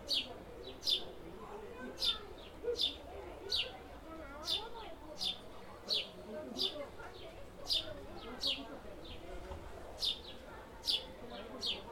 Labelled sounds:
House Sparrow (Passer domesticus)
- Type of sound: call